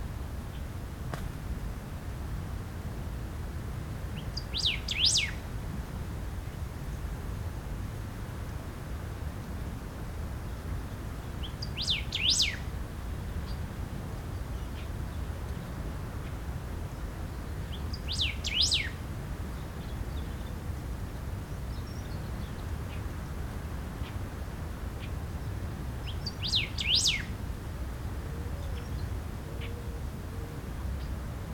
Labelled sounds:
Golden-billed Saltator (Saltator aurantiirostris)
- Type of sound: song